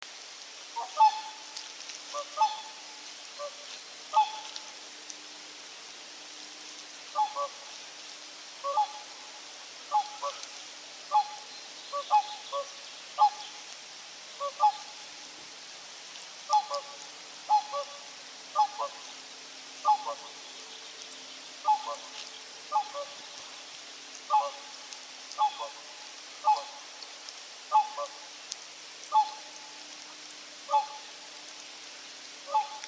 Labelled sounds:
Whooper Swan (Cygnus cygnus)
- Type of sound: alarm call, call
- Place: Anjala, Kouvola, Kymenlaakso, Finland
- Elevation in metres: 30
- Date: 2014-04-04 11:47